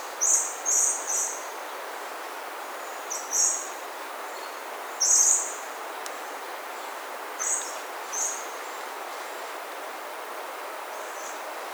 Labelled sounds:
Yellow-billed Lorikeet (Neopsittacus musschenbroekii)
- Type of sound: call